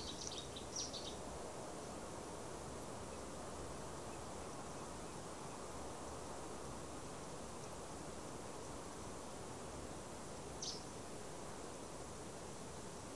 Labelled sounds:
Cetti's Warbler (Cettia cetti)
- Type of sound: song